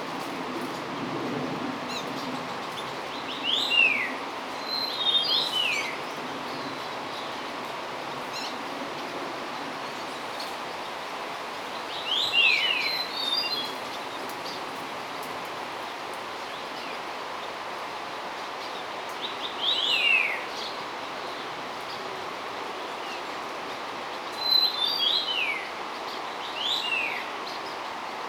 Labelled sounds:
White-eared Sibia (Heterophasia auricularis)
- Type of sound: song